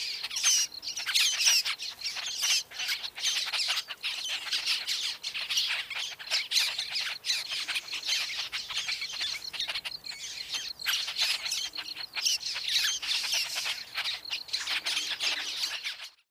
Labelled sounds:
Tricolored Blackbird (Agelaius tricolor)